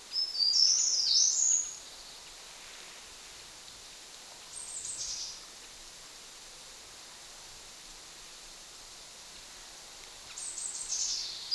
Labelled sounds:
Short-toed Treecreeper (Certhia brachydactyla)
- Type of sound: song